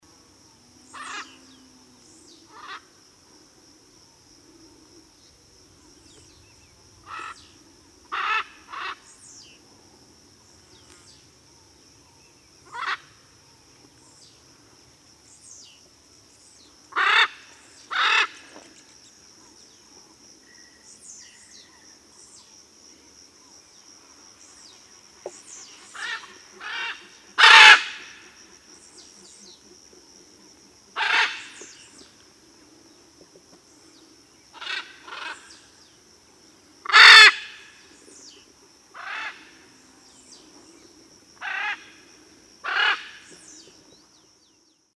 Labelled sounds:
Blue-and-yellow Macaw (Ara ararauna)
- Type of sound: flight call
- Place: Guaraí, Tocantins, Brazil
- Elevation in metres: 260
- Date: 2002-02-05
- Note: Cerrado. Fly over by four birds